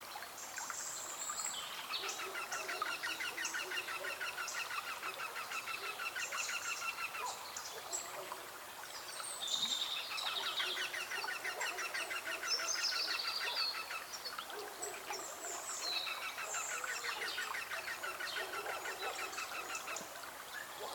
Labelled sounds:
Eurasian Wryneck (Jynx torquilla)
- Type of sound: song
- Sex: male
- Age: adult
- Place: Córdoba, Córdoba, Andalusia, Spain
- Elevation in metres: 500
- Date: 2022-12-20
- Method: in the hand
- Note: atípico canto de un macho invernante. Investigaciones recientes desvelaron que una no desdeñable población inverna en el sur de la Península Ibérica. El hábitat, fuertemente umbrío, consiste en un bosque de tipo mediterráneo con matorral variado y en las orillas de un arroyo temporal hay árboles de ribera y un par de almendros